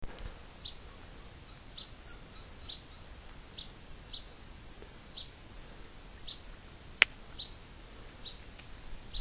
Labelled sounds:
Hammond's Flycatcher (Empidonax hammondii)
- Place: Guadalupe Canyon, Hidalgo Co., New Mexico, United States
- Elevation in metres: 1344
- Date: 2011-01-16